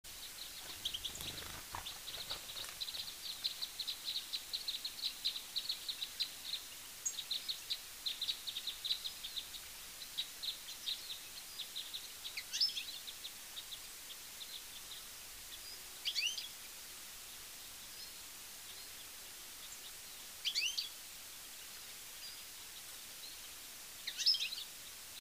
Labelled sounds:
European Goldfinch (Carduelis carduelis)
- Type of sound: call
- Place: cortijo los quejigares, sierra de las nieves, málaga, andalucía, Spain
- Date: 2016-01-13
- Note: El lugar consiste en un bosque de media montaña de quejigos y pinsapos con estrato arbustivo de majuelo, rosal silvestre, etc